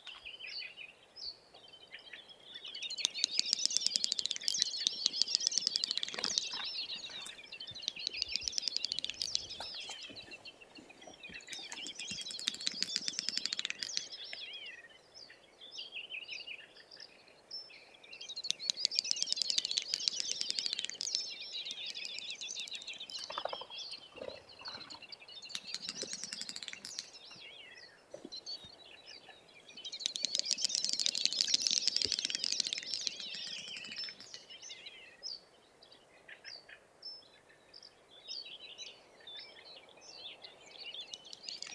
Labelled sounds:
Great Snipe (Gallinago media)
- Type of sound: lekking display male